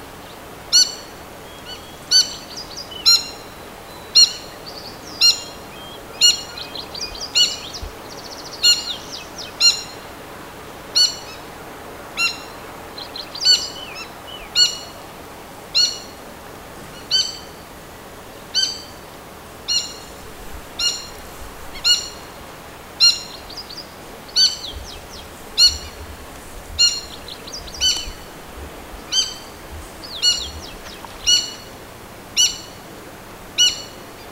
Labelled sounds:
River Lapwing (Vanellus duvaucelii)
- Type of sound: call